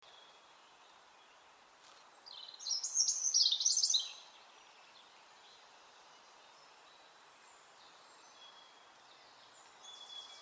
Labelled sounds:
European Robin (Erithacus rubecula)
- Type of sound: song
- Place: Königstuhl Heidelberg, Germany
- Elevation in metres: 550
- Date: 2018-05-11 6:15